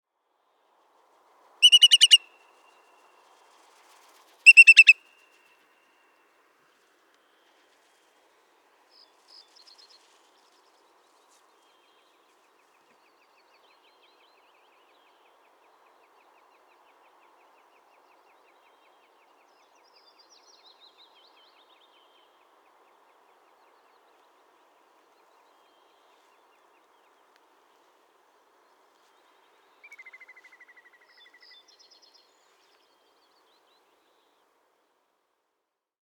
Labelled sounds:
Eurasian Whimbrel (Numenius phaeopus)
- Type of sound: alarm call, flight call
- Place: Gildeskål, Nordland, Norway
- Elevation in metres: 360
- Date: 2022-06-29 19:30